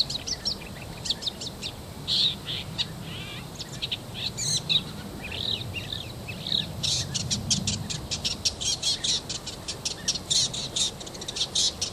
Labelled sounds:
Woodchat Shrike (Lanius senator)
- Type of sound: song